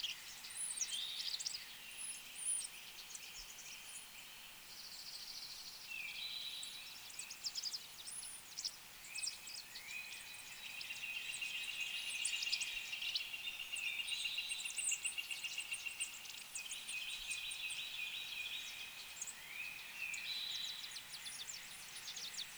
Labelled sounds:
Chipping Sparrow (Spizella passerina)
- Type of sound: subsong
- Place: Lower Moreland (near Bryn Athyn), Montgomery County, Pennsylvania, United States
- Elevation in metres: 60
- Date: 2024-04-04 09:22
- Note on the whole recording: several birds, plastic song